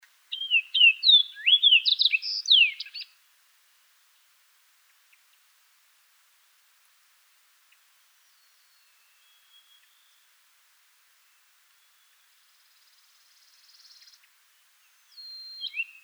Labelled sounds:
Slate-colored Fox Sparrow (Passerella schistacea)
- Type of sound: song
- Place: Morfee Mountain, near Mackenzie, British Columbia, Canada
- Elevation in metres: 1500
- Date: 2014-06-21 07:46
- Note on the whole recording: Individual No 3 recorded here today; regarding the subspecies, the birds here look like the birds farther south in the Rockies (see forum started by Andrew Spencer re Jasper N.P. records), which is like schistacea in comparison to altivagans, particularly in the extensive gray on the head and some on the back, and unlike altivagans as generally characterized by many (Swarth, modern birder lit). Both are (largely) genetically Slate-colored (Zink et al.)